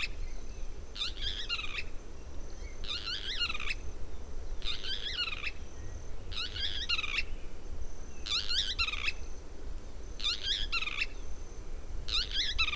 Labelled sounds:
Boat-billed Flycatcher (Megarynchus pitangua)
- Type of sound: song